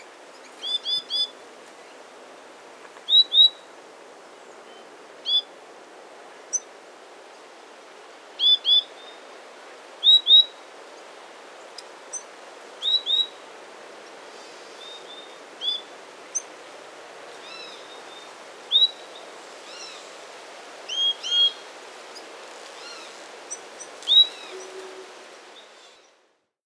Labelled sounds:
Yellow-crowned Euphonia (Euphonia luteicapilla)
- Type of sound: call
- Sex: male
- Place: Ancón (near Panamá), Panamá, Panamá, Panama
- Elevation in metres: 0
- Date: 2019-01-31 17:00